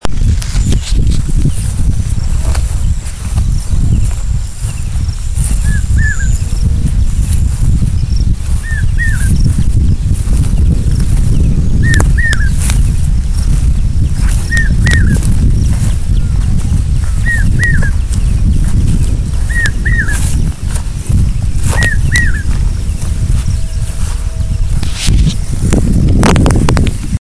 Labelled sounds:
Common Hawk-Cuckoo (Hierococcyx varius)
- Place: BELGAUM KARNATAKA INDIA KHANAPUR AREA, India
- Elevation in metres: 780
- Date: 2012-07-10